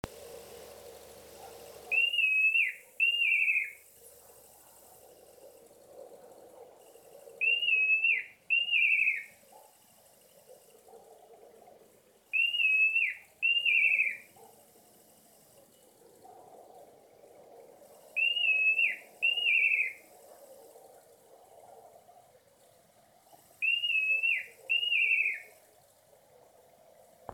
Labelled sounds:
Montane Nightjar (Caprimulgus poliocephalus)
- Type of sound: call
- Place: Karen, Nairobi, Kenya
- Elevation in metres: 1800
- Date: 2015-07-22 23:20
- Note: This bird call is recorded in the suburbs. It seems like the bird sits in thick, dense tree cover, but the trees are only ~10-20ft in height. It may actually be that the bird is positioned on the ground in shrubs below the tree and the sound is being projected upward. No filtering, bird calls take place initially after sunset (19:00), usually at a distance and then the calls cease until several hours later (23:00). They stop for some time until the very early morning before or during sunrise. Thank you Jonathon Jongsma and Rory Nefdt for the reference and help identifying